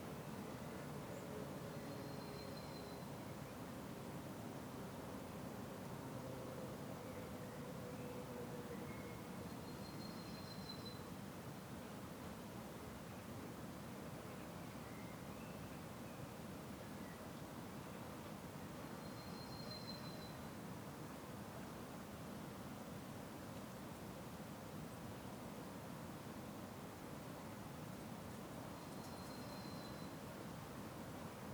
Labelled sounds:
Yellowhammer (Emberiza citrinella)